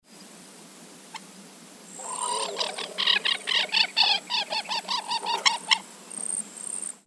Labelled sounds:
African Jacana (Actophilornis africanus)
- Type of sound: flight call
- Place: Mabamba Bay, Busiro (near Entebbe), Wakiso, Central Region, Uganda
- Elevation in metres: 1100
- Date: 2015-02-22 09:04